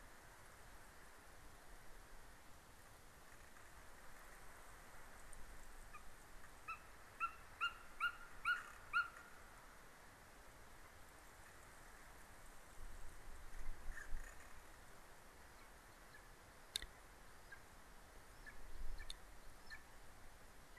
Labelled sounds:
Golden Eagle (Aquila chrysaetos)